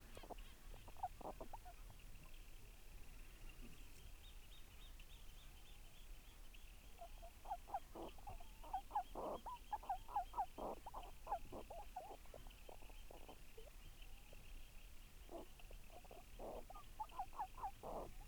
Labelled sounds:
Manx Shearwater (Puffinus puffinus)
- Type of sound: call, song
- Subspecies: puffinus
- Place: Marloes and St. Brides, Pembrokeshire, Wales, United Kingdom
- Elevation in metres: 30
- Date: 2016-05-16 00:34